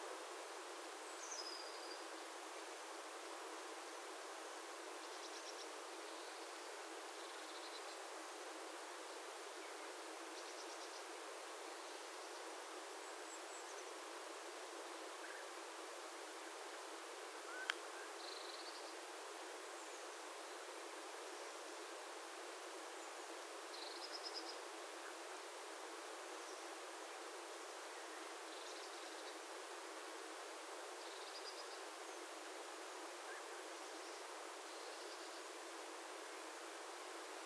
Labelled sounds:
Eurasian Jay (Garrulus glandarius)